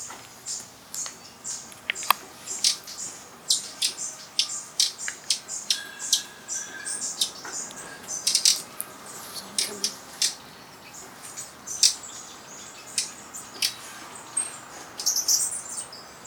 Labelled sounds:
Sparkling Violetear (Colibri coruscans)
- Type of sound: call
- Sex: male
- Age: adult
- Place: Puembo, Metropolitan District of Quito, Pichincha, Ecuador
- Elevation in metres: 2400
- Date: 2022-01-30 12:30